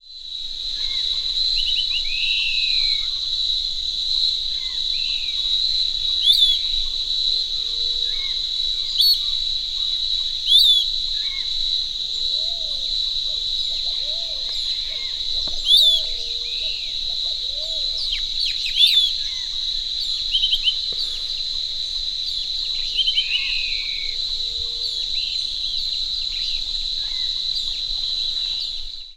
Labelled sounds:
Yellow-bellied Elaenia (Elaenia flavogaster)
- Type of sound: call
- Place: Cristo Rey, Cayo District, Belize
- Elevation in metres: 190
- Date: 2023-04-25 05:34